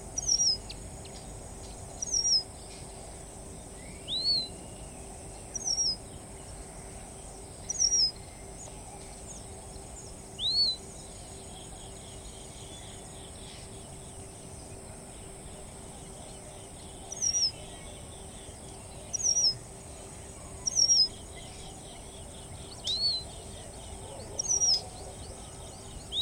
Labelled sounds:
Red Avadavat (Amandava amandava)
- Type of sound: call